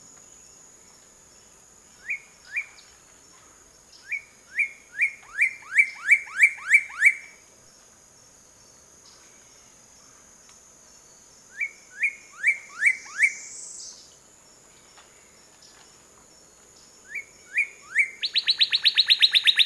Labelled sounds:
Northern Cardinal (Cardinalis cardinalis)
- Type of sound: song